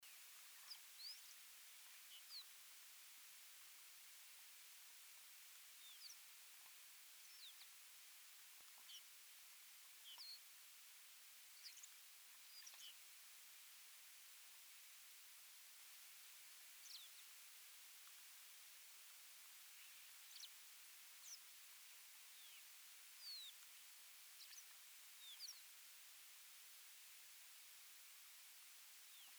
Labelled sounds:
Temminck's Lark (Eremophila bilopha)
- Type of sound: flight call, subsong
- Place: Hegra, AlUla, Al Madinah Province, Saudi Arabia
- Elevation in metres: 950
- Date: 2021-12-14 09:56